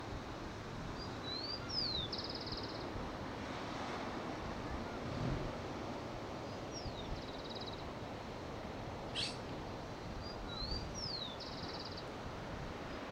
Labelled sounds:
Rufous-collared Sparrow (Zonotrichia capensis)
- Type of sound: song
- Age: adult
- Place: Ostende, Pinamar, Provincia de Buenos Aires, Argentina
- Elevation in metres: 10
- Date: 2022-11-22 10:00